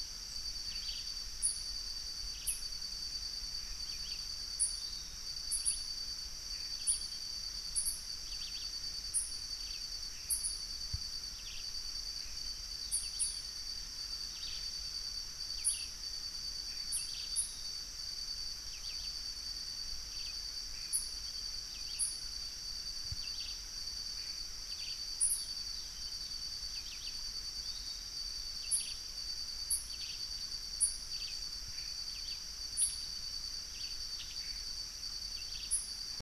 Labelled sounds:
Uniform Finch (Haplospiza unicolor)
- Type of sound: call